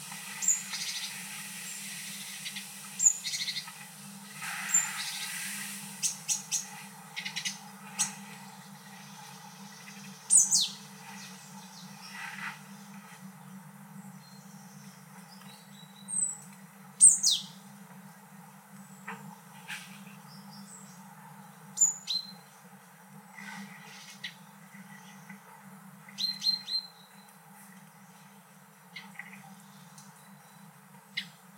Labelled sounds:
Great Tit (Parus major)
- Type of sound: alarm call
- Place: Bobingen / Schwettinger -in Bayern, Germany
- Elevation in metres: 516
- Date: 2021-07-27